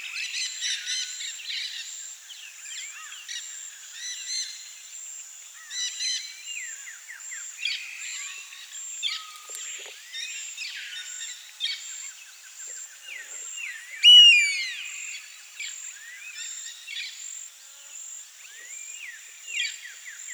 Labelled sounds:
Grey-lined Hawk (Buteo nitidus)
- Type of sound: call